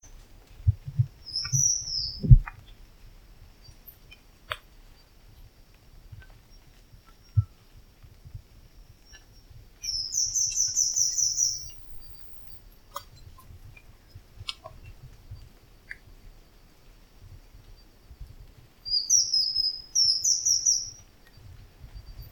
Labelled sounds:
Sangihe Hanging Parrot (Loriculus catamene)
- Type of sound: call, song
- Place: Gunung Sahendaruman, Kepulauan Sangihe, North Sulawesi, Indonesia
- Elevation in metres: 850
- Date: 2017-03-28 14:30